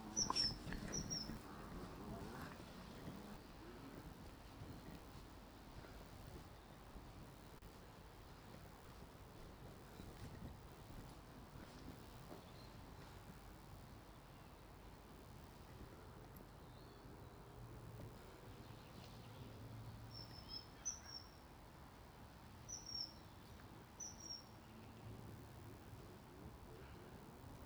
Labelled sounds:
Common Kingfisher (Alcedo atthis)
- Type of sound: flight call, song
- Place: Great Britain (near Middleton), Greater Manchester, England, United Kingdom
- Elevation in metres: 70
- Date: 2021-03-06 12:30